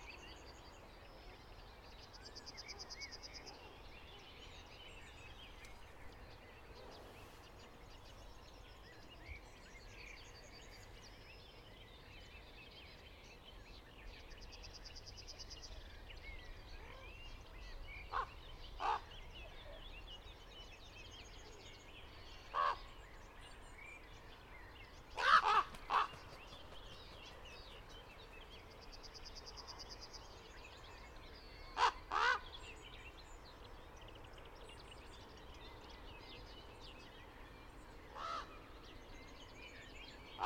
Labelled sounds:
Northern Raven (Corvus corax)
- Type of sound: call